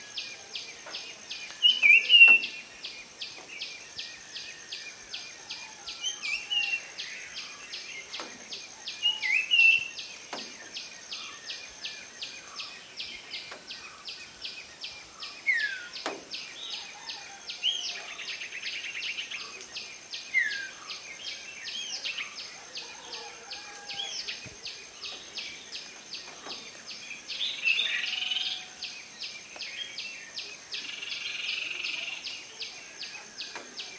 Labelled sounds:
Common Iora (Aegithina tiphia)
- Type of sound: song
- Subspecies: humei
- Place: Amba, Shahuwadi Taluka, Kolhapur, India
- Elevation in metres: 600
- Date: 2011-06-05 06:00